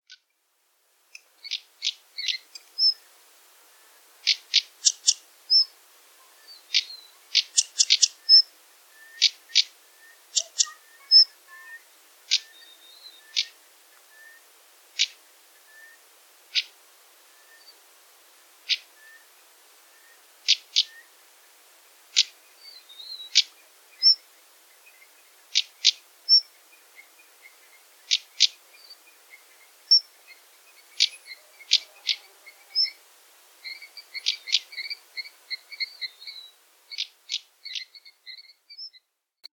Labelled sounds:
African Stonechat (Saxicola torquatus)
- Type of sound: call
- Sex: female
- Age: adult
- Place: City of Matlosana (near Klerksdorp), Southern DC, North West, South Africa
- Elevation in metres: 1400
- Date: 2021-11-13 09:00
- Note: Calling from telephone wire along tarred road